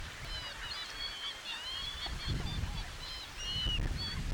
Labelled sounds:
Northern Lapwing (Vanellus vanellus)
- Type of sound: call, flight call
- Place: Swale District (near Oare), Kent, England, United Kingdom
- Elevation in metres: 0
- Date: 2020-07-31 13:00